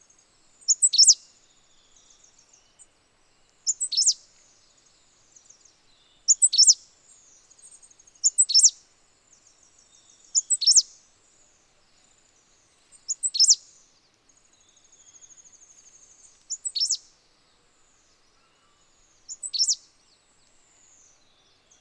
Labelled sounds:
Tytler's Leaf Warbler (Phylloscopus tytleri)
- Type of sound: song